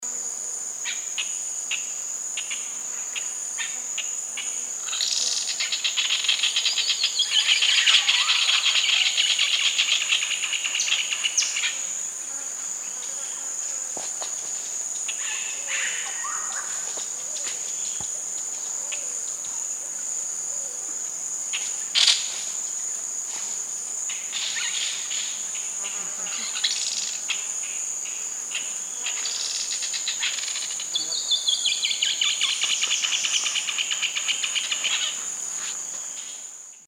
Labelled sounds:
Amazon Kingfisher (Chloroceryle amazona)
- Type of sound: Song
- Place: Rio Caurés, AM, Brazil
- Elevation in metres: 21
- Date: 2002-09-27 15:50
- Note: Rio Urupendiaú, at mouth of Rio Caurés. Flooded black water ('igapó') forest